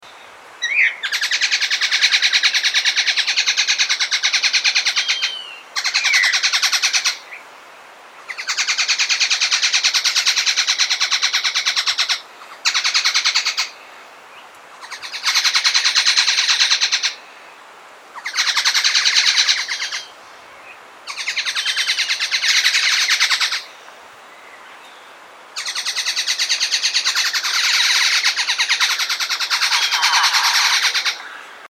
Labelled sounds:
Orange-billed Babbler (Argya rufescens)
- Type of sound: call
- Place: Sinharaja NP, Ratnapura, Sri Lanka
- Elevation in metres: 500
- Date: 2014-12-14